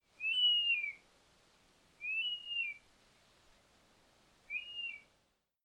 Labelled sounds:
European Honey Buzzard (Pernis apivorus)
- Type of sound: flight call
- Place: Överrödå, Umeå, Västerbottens län, Sweden
- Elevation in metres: 280
- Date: 2020-08-07 16:30
- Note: Shortened intervals between vocalizations